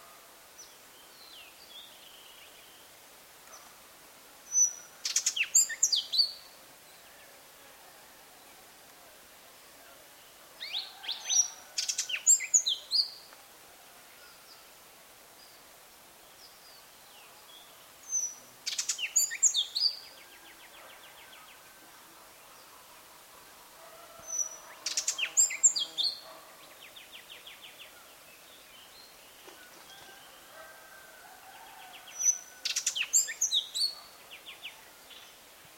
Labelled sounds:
White-bellied Bush Chat (Saxicola gutturalis)
- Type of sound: song